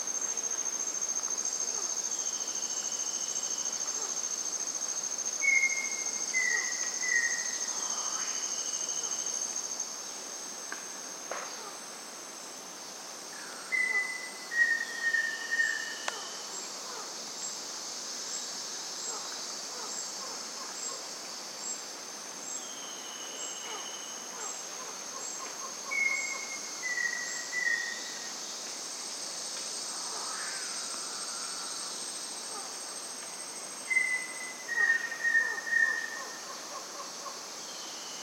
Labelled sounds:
Black-faced Antthrush (Formicarius analis)
- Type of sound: song